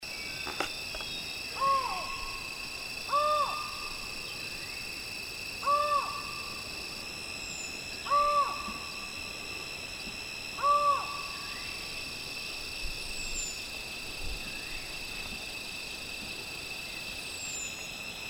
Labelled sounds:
Collared Forest Falcon (Micrastur semitorquatus)
- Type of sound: song
- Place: Montaña La Estrechura o Crudeza, Guata, Olancho, Honduras
- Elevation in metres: 1400
- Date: 2013-05-04 06:00